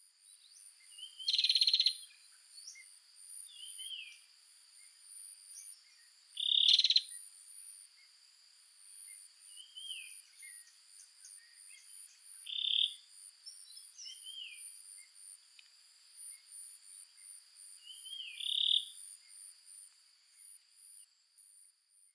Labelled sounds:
Dark-necked Tailorbird (Orthotomus atrogularis)
- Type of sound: song
- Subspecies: nitidus
- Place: Tham Nong Pa Fa, Thakhek, Khammouane, Laos
- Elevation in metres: 200
- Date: 2021-07-10 07:00